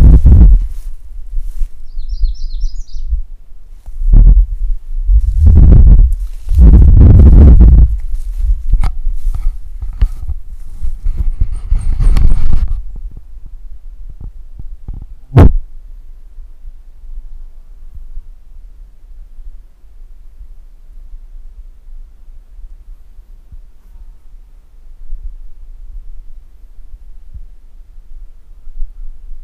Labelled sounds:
Magnolia Warbler (Setophaga magnolia)
- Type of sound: song